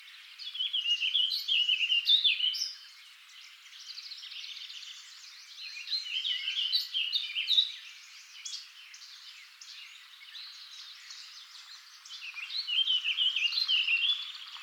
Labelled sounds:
Warbling Vireo (Vireo gilvus)
- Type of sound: song
- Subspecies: gilvus
- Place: Wyndham-Carseland Provincial Park, Alberta, Canada
- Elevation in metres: 900
- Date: 2016-06-12 08:10